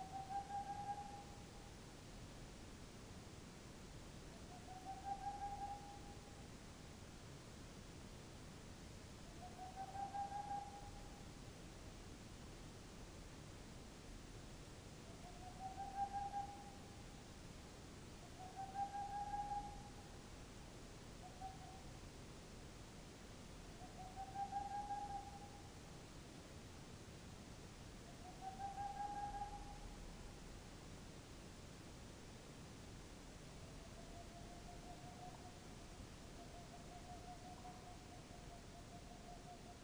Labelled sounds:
Boreal Owl (Aegolius funereus)
- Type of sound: song